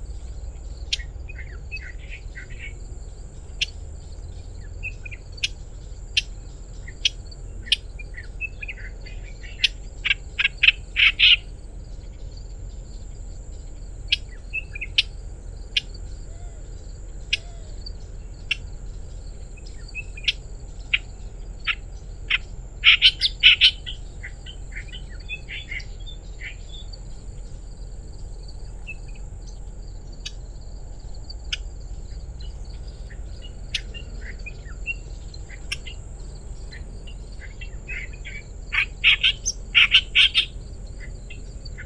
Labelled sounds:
Clamorous Reed Warbler (Acrocephalus stentoreus)